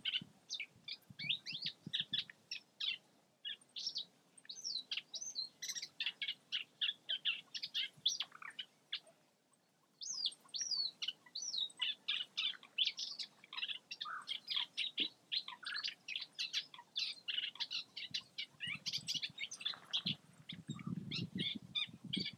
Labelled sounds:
Moustached Warbler (Acrocephalus melanopogon)
- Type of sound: song